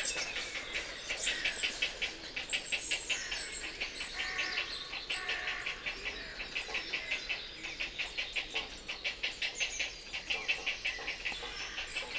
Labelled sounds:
Grey Heron (Ardea cinerea)